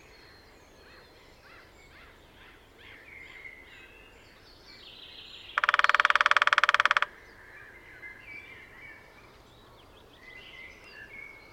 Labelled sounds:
Lesser Spotted Woodpecker (Dryobates minor)